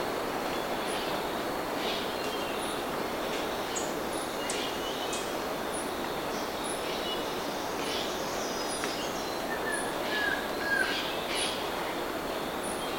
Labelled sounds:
Chestnut-capped Brushfinch (Arremon brunneinucha)
- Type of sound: song
- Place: Parque Regional Barbas-Bremen, Filandia, Quindio. Sector Barbas, Colombia
- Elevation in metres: 1800
- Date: 2009-06-19 09:15
- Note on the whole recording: Ref: PNR Barbas 004B 0915. Bosque montano bajo. Vocalización Natural. Grabaciones realizadas junto con Pedro Jose Cardona Camacho